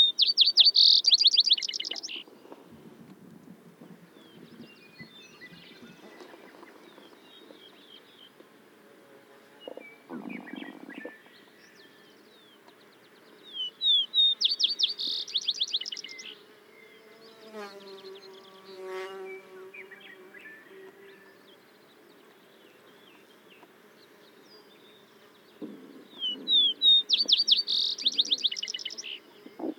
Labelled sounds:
Vesper Sparrow (Pooecetes gramineus)
- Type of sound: song